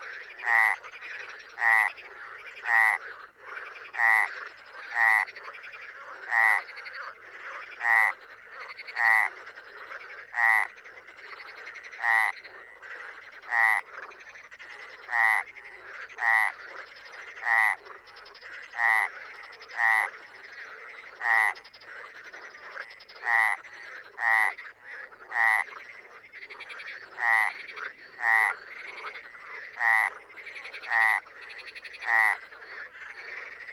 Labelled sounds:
Mediterranean Tree Frog (Hyla meridionalis)
- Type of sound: advertisement call